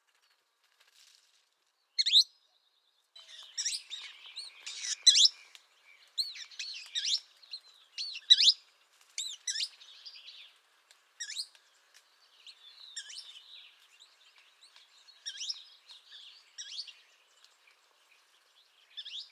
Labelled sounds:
Thick-billed Kingbird (Tyrannus crassirostris)